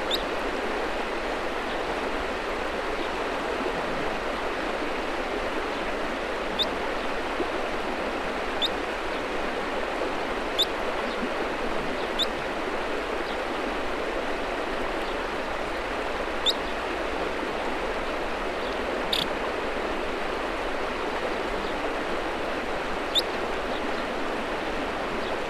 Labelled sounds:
Double-banded Plover (Charadrius bicinctus)
- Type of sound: alarm call